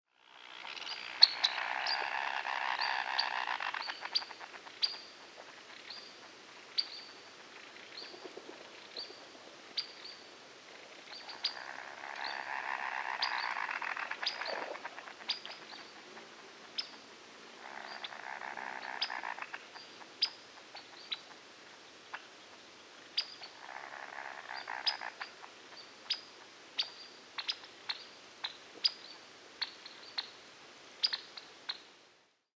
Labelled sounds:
Black-fronted Dotterel (Elseyornis melanops)
- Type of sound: call
- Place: Mount Wood Homestead area, Sturt NP, New South Wales, Australia
- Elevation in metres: 130
- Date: 2020-08-27 22:00